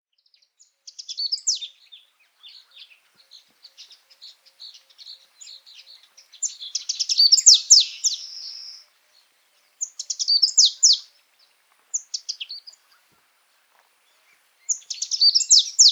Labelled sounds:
Variable Sunbird (Cinnyris venustus)
- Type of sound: song
- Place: Freetown, Western Area Urban, Western Area, Sierra Leone
- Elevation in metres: 220
- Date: 2023-02-08 10:35